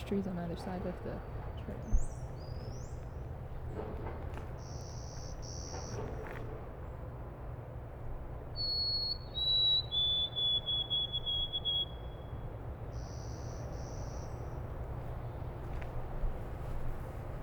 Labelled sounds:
White-throated Sparrow (Zonotrichia albicollis)
- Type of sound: song